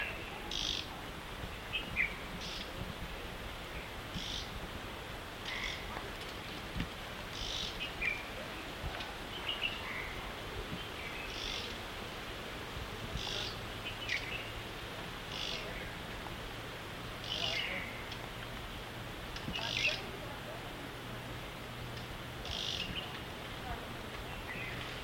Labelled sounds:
Taiga Flycatcher (Ficedula albicilla)
- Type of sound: call
- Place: Kanha Tiger Reserve, Madhya Pradesh, India
- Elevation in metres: 600
- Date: 2019-02-09 12:30